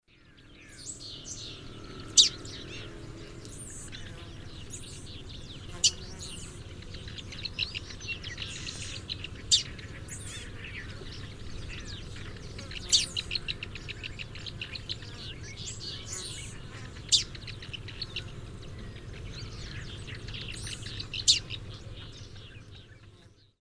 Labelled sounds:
Parrot-billed Seedeater (Sporophila peruviana)
- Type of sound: call
- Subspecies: devronis
- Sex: male
- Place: Guayas: "Ecuasal", near Salinas, Santa Elena Peninsula, Ecuador
- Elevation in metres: 10